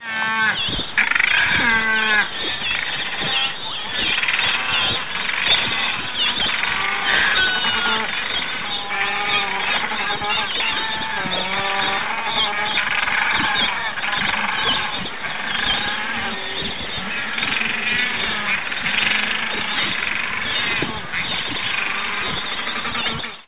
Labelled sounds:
Macaroni Penguin (Eudyptes chrysolophus)
- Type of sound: begging call, song
- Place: Les Moines, Possession Island, Crozet, France
- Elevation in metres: 150
- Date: 2005-01-20 12:00
- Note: Adult calls and begging call of juveniles. Phoebetria palpebrata call at 0:07 and Stercorarius antarcticus at 0:10